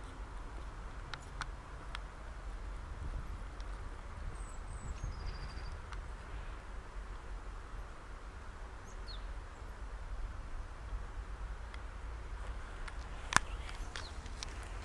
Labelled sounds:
Great Tit (Parus major)